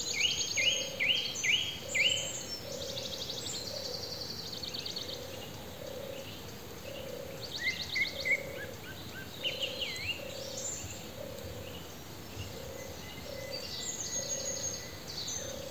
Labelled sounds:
Song Thrush (Turdus philomelos)
- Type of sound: song